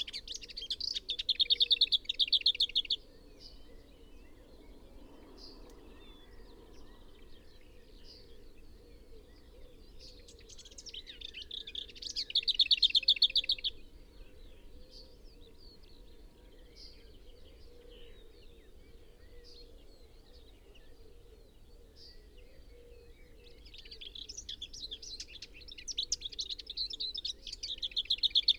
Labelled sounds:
Lesser Whitethroat (Curruca curruca)
- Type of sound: song